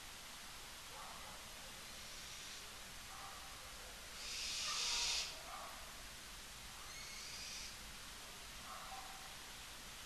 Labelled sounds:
Western Barn Owl (Tyto alba)
- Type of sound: begging call